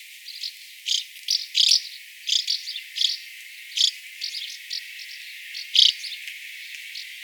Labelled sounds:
Common House Martin (Delichon urbicum)
- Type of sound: flight call
- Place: Sanvensa, Aveyron, Midi-Pyrénées, France
- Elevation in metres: 420
- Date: 2015-07-31 11:30
- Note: Dans le village